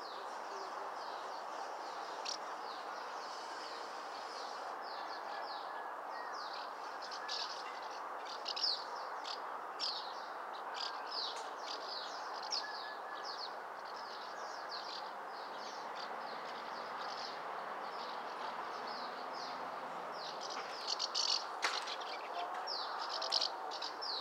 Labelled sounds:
Common House Martin (Delichon urbicum)
- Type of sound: flight call